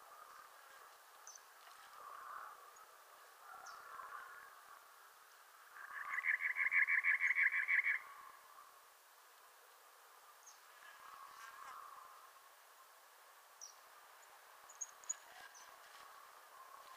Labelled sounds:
Cactus Wren (Campylorhynchus brunneicapillus)
- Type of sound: song